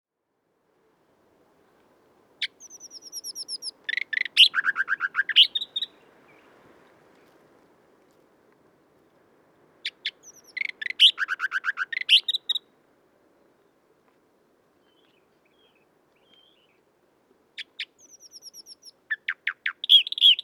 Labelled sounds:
Eastern Orphean Warbler (Curruca crassirostris)
- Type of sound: song
- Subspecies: balchanica
- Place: Arzanjan, Tashk, Fars Province, Iran
- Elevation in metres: 1600
- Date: 2017-04-08 10:58